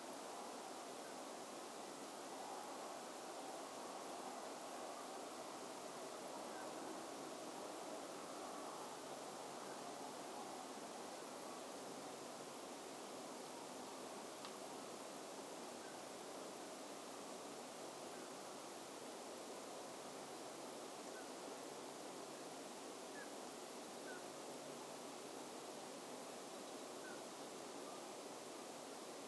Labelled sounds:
Common Scoter (Melanitta nigra)
- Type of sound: call, flight call, nocturnal flight call, wingbeats
- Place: Knott End-on-Sea, Fylde, Lancashire, England, United Kingdom
- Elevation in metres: 0
- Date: 2018-05-09 00:01